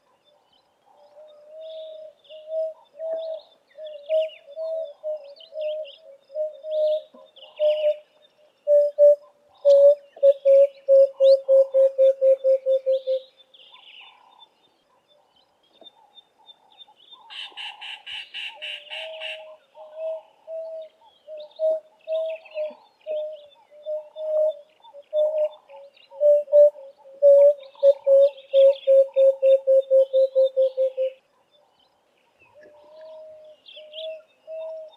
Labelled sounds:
Emerald-spotted Wood Dove (Turtur chalcospilos)
- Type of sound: call
- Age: adult
- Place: Makana Local Municipality, Sarah Baartman District Municipality, Eastern Cape, South Africa
- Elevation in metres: 480
- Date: 2023-01-29 10:00
- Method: in the hand
- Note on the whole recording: Four calls of the shy Emerald-spotted Wood Dove calling from scattered bushes near the roadside on a calm overcast day. At least two other birds were also calling in the distance. I have shortened the intervals between the call sequences